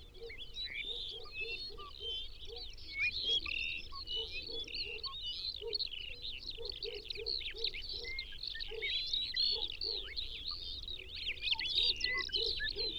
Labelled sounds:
Dupont's Lark (Chersophilus duponti)
- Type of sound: song